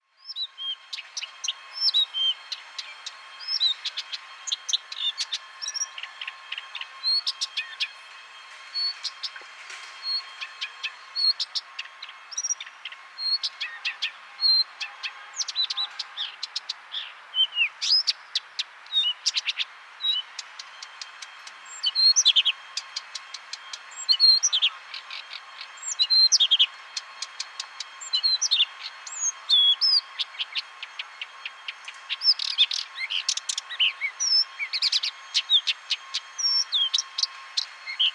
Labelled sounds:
Blyth's Reed Warbler (Acrocephalus dumetorum)
- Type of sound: song
- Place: The Registan, Samarkand, Uzbekistan
- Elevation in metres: 700
- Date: 2019-06-05 08:00
- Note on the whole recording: Migrant bird singing strongly from low cypress tree near the Registan. High pass filter at 2000Hz/12db applied to try and reduce background noise. Two cuts of same bird, taken 1-2 minutes apart included